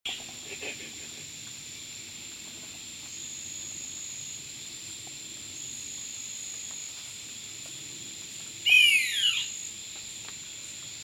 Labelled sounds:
Nonggang Babbler (Stachyris nonggangensis)
- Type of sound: song
- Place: Nonggang Natural Reserve, Guangxi, China
- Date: 2008-07-26 16:00